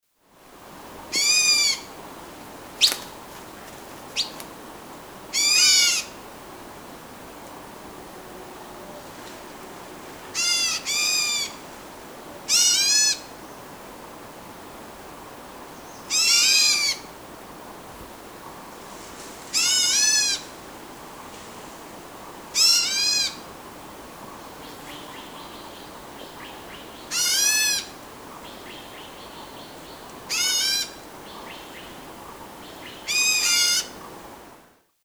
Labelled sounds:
Black Bulbul (Hypsipetes leucocephalus)
- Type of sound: call
- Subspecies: nigerrimus
- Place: Walami Hiking Trail, Yushan National Park, Taiwan
- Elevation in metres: 800
- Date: 2010-04-04 08:40